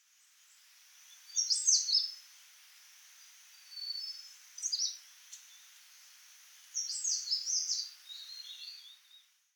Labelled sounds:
Ashy-throated Warbler (Phylloscopus maculipennis)
- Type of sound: song
- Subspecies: maculipennis
- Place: Phou Sam Soum, Xiangkhouang, Laos
- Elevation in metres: 2400
- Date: 2023-02-14 11:00